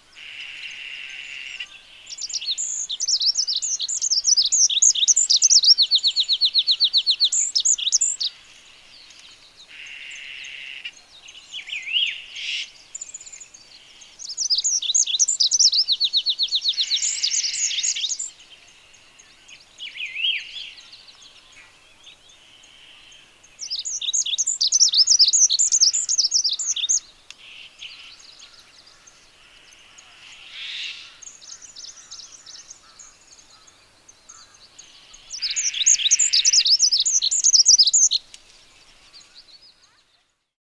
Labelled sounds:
Olive-backed Pipit (Anthus hodgsoni)